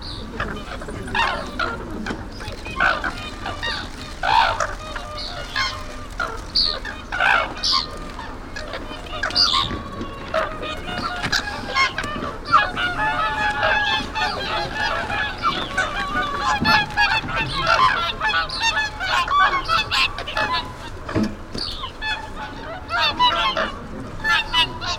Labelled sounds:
Red-crowned Crane (Grus japonensis)
- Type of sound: call